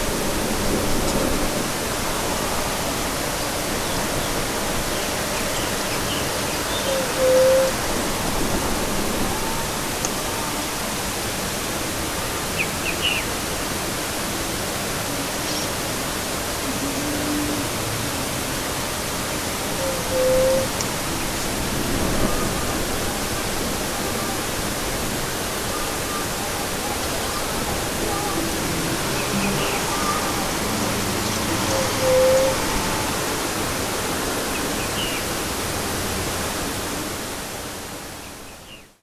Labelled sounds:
White-tipped Dove (Leptotila verreauxi)
- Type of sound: song